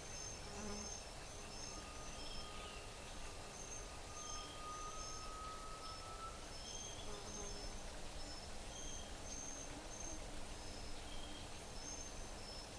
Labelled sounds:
Cinereous Tinamou (Crypturellus cinereus)
- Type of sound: song
- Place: PNN Chiribiquete, Solano, Caquetá, Colombia
- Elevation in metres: 350
- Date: 2000-01-04